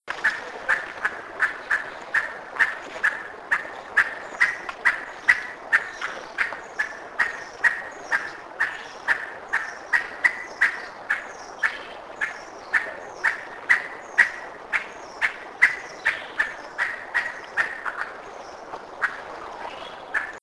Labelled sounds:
White-throated Toucanet (Aulacorhynchus albivitta)
- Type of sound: song
- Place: La Mucuy, Sierra Nevada NP, Merida, Venezuela
- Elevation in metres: 1700
- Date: 2008-11-11 08:30